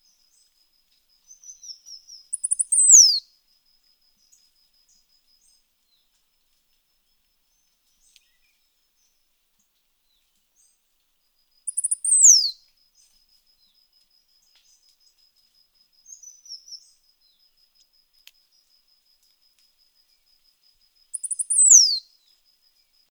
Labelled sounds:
Yellow-throated Tanager (Iridosornis analis)
- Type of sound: song